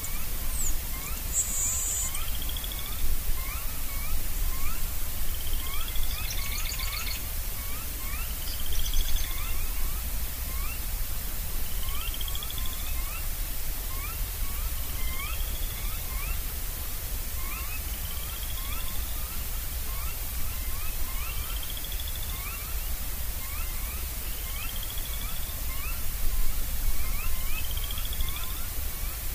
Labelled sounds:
Sora (Porzana carolina)